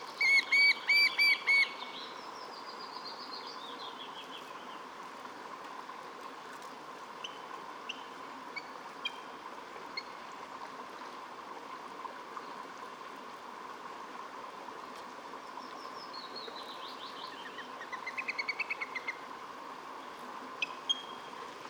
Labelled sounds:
Little Grebe (Tachybaptus ruficollis)
- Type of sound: alarm call